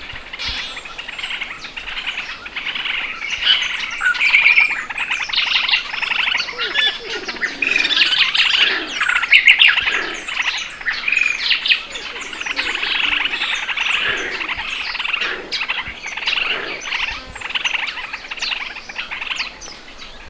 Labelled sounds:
Black Crake (Zapornia flavirostra)
- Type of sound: call